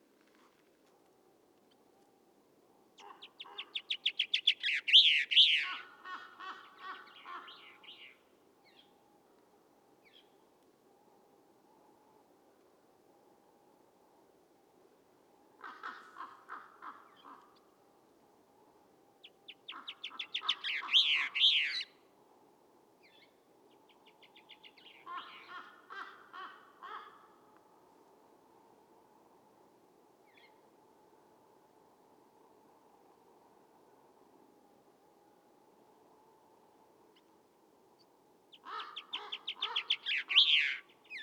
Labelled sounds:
Tenerife Blue Chaffinch (Fringilla teydea)